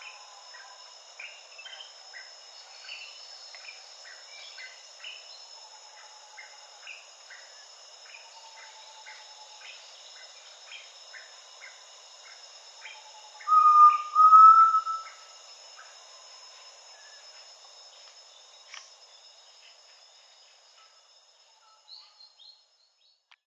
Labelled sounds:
Bornean Peacock-Pheasant (Polyplectron schleiermacheri)
- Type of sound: song